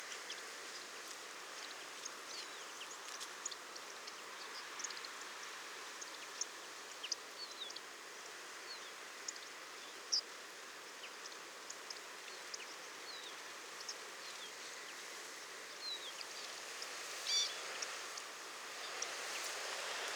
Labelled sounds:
Yellowhammer (Emberiza citrinella)
- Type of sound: flight call
- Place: National Nature Reserve of the Somme (near Saint-Quentin-en-Tourmont), Somme, Hauts-de-France, France
- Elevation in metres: 10
- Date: 2022-10-22 09:00